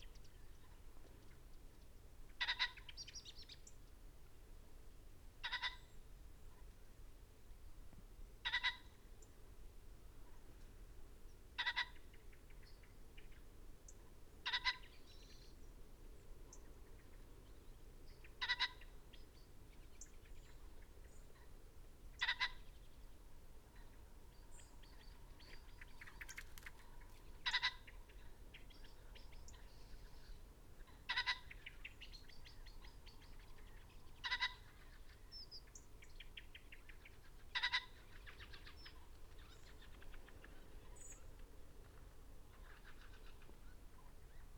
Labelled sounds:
Common Pheasant (Phasianus colchicus)